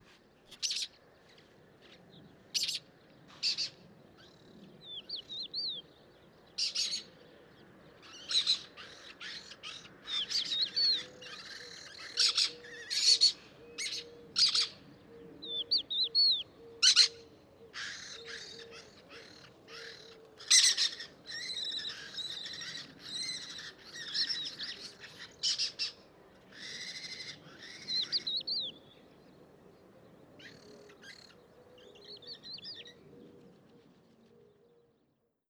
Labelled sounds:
Lesser Kestrel (Falco naumanni)
- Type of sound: call
- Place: Torrijos (near Albarreal de Tajo), Toledo, Castilla-La Mancha, Spain
- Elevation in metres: 480
- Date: 2023-02-26 10:00